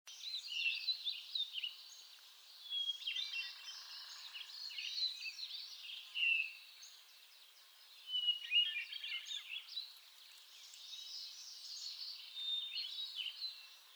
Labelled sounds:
Hermit Thrush (Catharus guttatus)
- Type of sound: alarm call, call, dawn song
- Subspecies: auduboni
- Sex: male
- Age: adult
- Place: Blue Lookout Road, White Mountains, Greenlee County, Arizona, United States
- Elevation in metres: 2800
- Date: 2020-05-28 04:56
- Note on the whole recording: individual no 1 this morning, countersinging to individual No 2 (XC613651); seemed to be interacting with another bird that it ended up countersinging too; interval shortened at 2:27 (best part), then better alarm, whine, and chup calls, plus a dynamite whistle at 2:56; interval shortened at 3:11 for more whine and chup calls